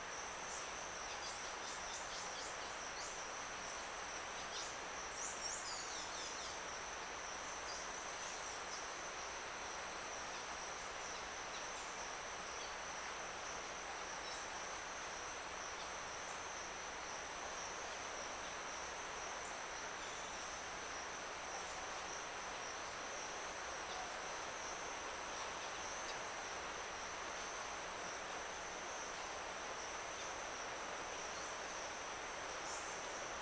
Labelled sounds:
White-shouldered Tanager (Loriotus luctuosus)
- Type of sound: call